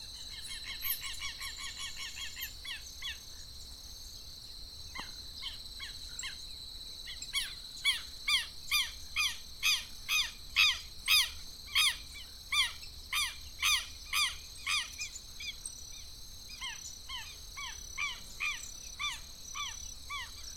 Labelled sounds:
Southern Lapwing (Vanellus chilensis)
- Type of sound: flight call
- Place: Botucatu, São Paulo, Brazil
- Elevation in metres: 850
- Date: 2018-06-19 09:30